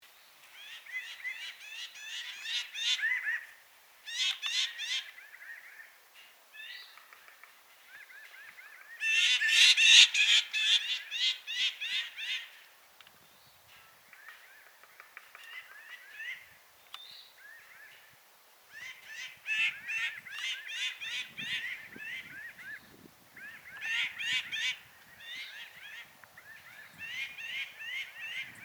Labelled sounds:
Pinyon Jay (Gymnorhinus cyanocephalus)
- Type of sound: call
- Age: adult, juvenile
- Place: Sierra Nevada (near Markleeville), Alpine County, California, United States
- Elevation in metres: 2100
- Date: 2020-06-19 11:30
- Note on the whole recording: about 20m away in pine forest. Most of the harsher squawky calls appeared to be juveniles begging and there are typical, nasal adult calls in the background